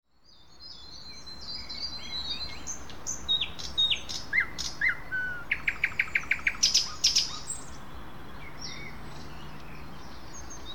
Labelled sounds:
Thrush Nightingale (Luscinia luscinia)
- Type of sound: song
- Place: Laajakallio, Kirkkonummi, Uusimaa, Finland
- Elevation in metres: 30
- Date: 2014-05-21 06:48